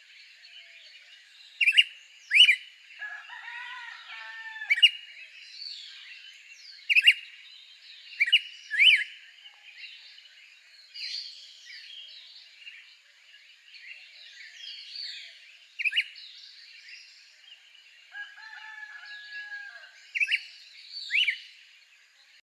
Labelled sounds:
Yellow Grosbeak (Pheucticus chrysopeplus)
- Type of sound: song